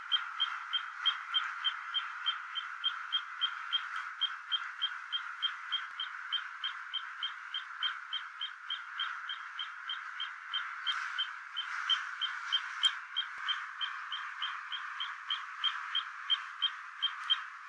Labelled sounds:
Little Ringed Plover (Charadrius dubius)
- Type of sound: alarm call
- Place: Utrecht, Utrecht, Utrecht, Netherlands
- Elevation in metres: 0
- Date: 2018-03-30 12:45